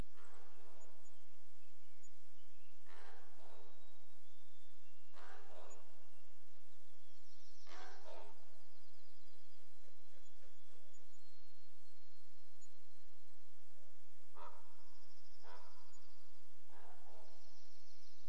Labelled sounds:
Northern Raven (Corvus corax)
- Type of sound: call, flight call
- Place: Division No. 10, Subd. C (near Happy Valley-Goose Bay), Division No. 10, Newfoundland and Labrador, Canada
- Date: 2017-06-01 06:00
- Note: Common Raven with songbirds in the background